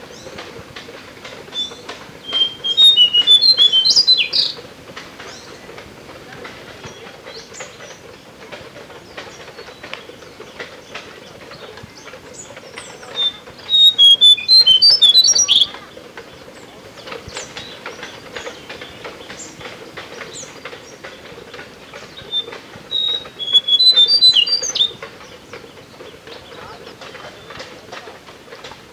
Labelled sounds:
Lesser Shortwing (Brachypteryx leucophris)
- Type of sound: song
- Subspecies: wrayi
- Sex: male
- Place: Peninsular Malaysia (near Tanah Rata), Pahang, Malaysia
- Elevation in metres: 1600
- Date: 1984-07-28 10:15
- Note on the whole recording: One male in dense undergrowth on steep slopes between Palas Tea Estate and Gunung Brinchang at 1650m,Indian women clipping tea bushes in background